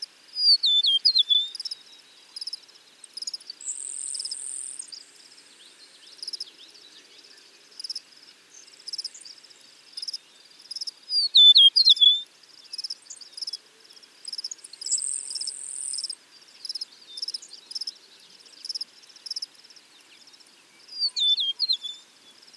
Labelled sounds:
Eastern Meadowlark (Sturnella magna)
- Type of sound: song